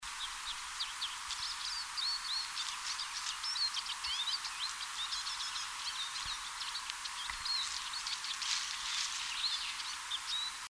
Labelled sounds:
Eurasian Siskin (Spinus spinus)
- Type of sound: song
- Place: Meadow Nannhofen, Oberbayern, Bayern, Germany
- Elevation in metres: 550
- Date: 2018-03-21 09:00